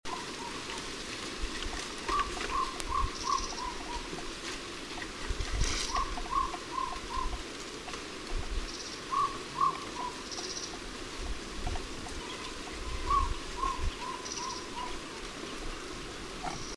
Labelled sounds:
Jungle Owlet (Glaucidium radiatum)
- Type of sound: call
- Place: vansda national park, India
- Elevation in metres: 10
- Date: 2012-03-10